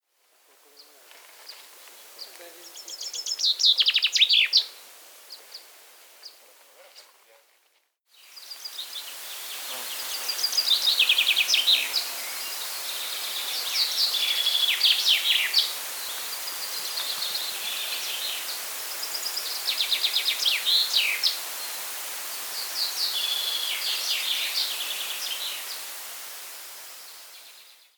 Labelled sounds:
Common Chaffinch (Fringilla coelebs)
- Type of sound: song
- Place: Dadia Forest, Greece
- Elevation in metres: 90
- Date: 2017-05-04 13:00